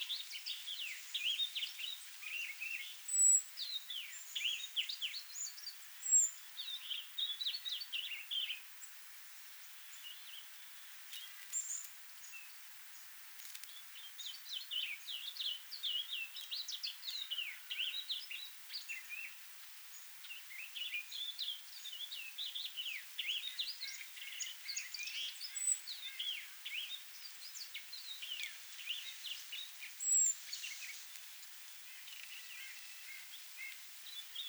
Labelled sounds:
Purple Finch (Haemorhous purpureus)